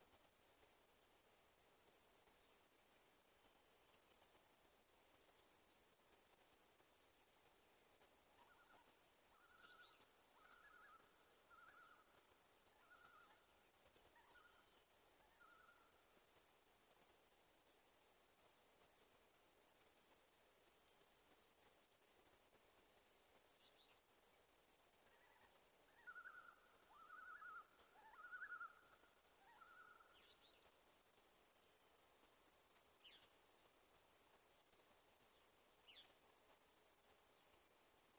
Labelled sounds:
Common Loon (Gavia immer)
- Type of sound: call